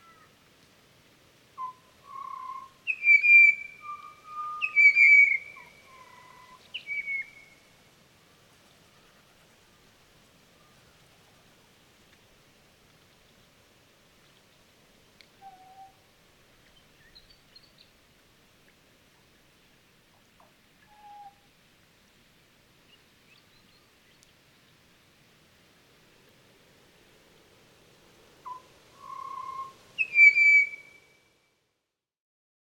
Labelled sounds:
Pied Butcherbird (Cracticus nigrogularis)
- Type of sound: song